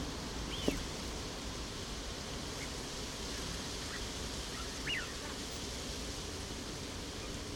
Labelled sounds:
Eurasian Wigeon (Mareca penelope)
- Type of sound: nocturnal flight call
- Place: Great Britain (near Malmesbury), Wiltshire, England, United Kingdom
- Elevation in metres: 80
- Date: 2020-10-13 23:45
- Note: 2+ wigeon passing over at 23:45